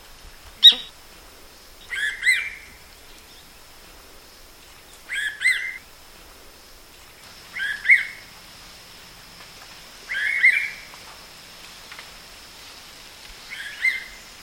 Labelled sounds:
Ornate Pitta (Pitta concinna)
- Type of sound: call, song
- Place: Pantar Island, near Bagang, Indonesia
- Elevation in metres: 80
- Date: 2014-10-09 09:00